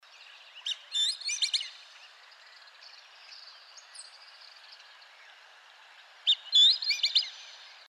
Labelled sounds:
Black-bellied Whistling Duck (Dendrocygna autumnalis)
- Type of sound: call
- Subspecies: fulgens
- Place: Presa Chiculi, Rio Yaqui, Sonora, Mexico
- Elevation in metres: 40
- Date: 2018-05-09 06:21
- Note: single bird in flight